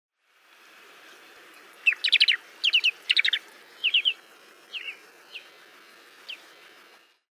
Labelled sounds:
Short-billed Dowitcher (Limnodromus griseus)
- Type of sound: flight call
- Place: Biolab Road, Canaveral National Seashore, Brevard County, Florida, United States
- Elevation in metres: 0
- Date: 2013-07-16 07:57
- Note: flight calls from pair of birds